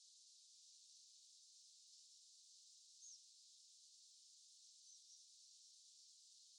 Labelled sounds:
Tree Pipit (Anthus trivialis)
- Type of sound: nocturnal flight call
- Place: Santander, Cantabria, Cantabria, Spain
- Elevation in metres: 30
- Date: 2020-04-14 04:00